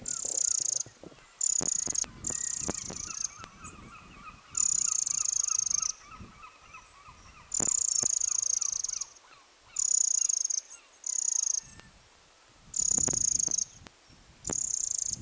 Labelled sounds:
Eurasian Wren (Troglodytes troglodytes)
- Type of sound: alarm call
- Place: Arrondissement de Quimper (near Île-de-Sein), Finistère, Bretagne, France
- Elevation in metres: 0
- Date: 2021-10-17 11:00